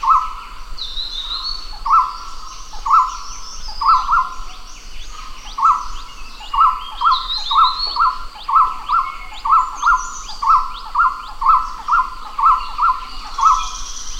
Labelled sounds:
Golden-throated Barbet (Psilopogon franklinii)
- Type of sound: song